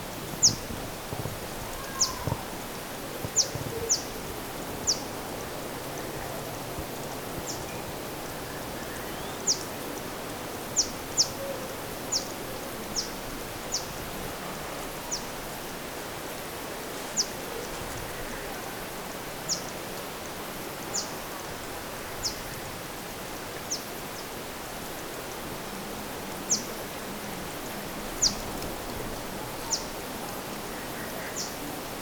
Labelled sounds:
Rock Martin (Ptyonoprogne fuligula)
- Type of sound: call
- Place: Rock wall, Chita Forest, southern Udzungwa Scarp (btw Funo and Suni camps), Tanzania
- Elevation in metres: 1348
- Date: 2019-07-22 10:26